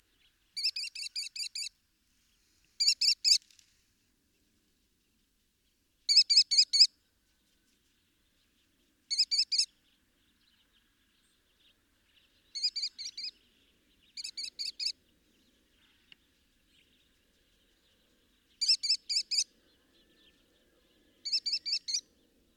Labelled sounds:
American Kestrel (Falco sparverius)
- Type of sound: call, flight call
- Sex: male
- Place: Toluca de Lerdo, Toluca, Estado de México, Mexico
- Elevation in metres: 2700
- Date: 2020-10-29 08:00